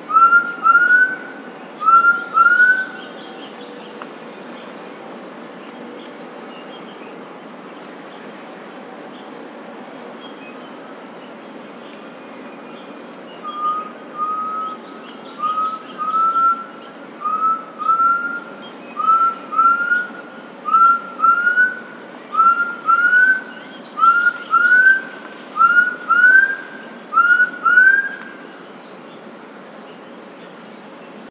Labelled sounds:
White-necklaced Partridge (Arborophila gingica)
- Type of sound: song